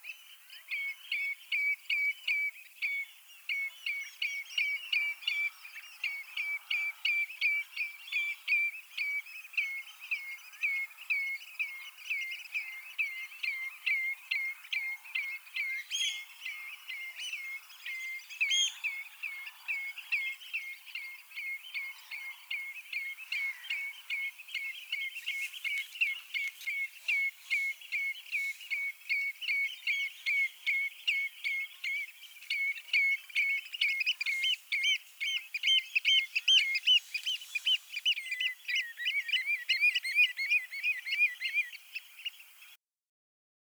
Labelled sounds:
Common Redshank (Tringa totanus)